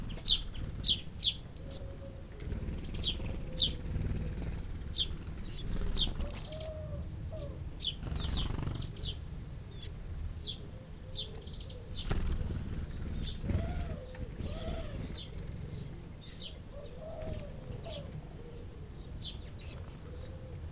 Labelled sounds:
Eurasian Wren (Troglodytes troglodytes)
- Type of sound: call
- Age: juvenile
- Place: Ryedale District (near Helperthorpe), North Yorkshire, England, United Kingdom
- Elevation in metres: 80
- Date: 2014-07-19 05:48
- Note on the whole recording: Wren fledgling calls ... recorded close to a nest ... not filtered ... Olympus LS 11 integral mics